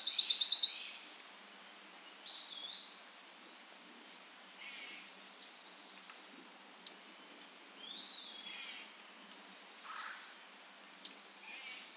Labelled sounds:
Cerulean Warbler (Setophaga cerulea)